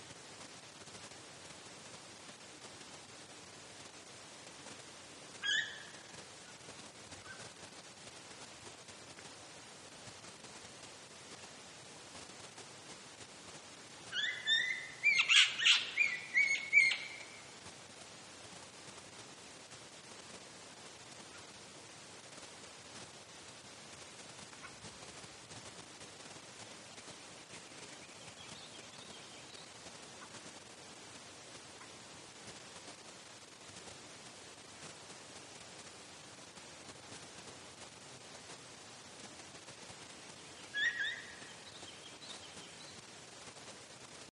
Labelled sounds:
Canada Jay (Perisoreus canadensis)
- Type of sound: call